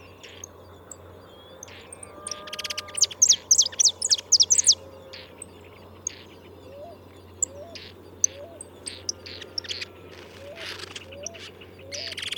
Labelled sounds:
Saffron Finch (Sicalis flaveola)